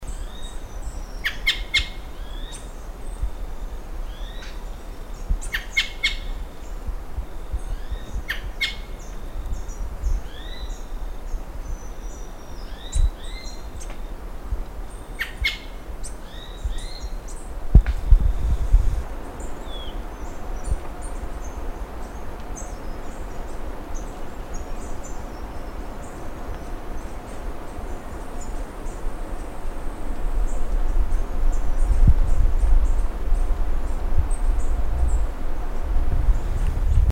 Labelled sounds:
Great Thrush (Turdus fuscater)
- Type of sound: song
- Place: Reserva Natural Mesenia - Paramillo, Colombia
- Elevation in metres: 2300
- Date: 2012-02-12 09:42